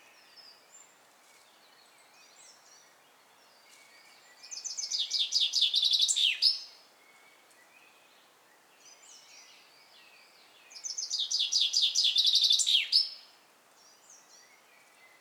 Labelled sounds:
Common Chaffinch (Fringilla coelebs)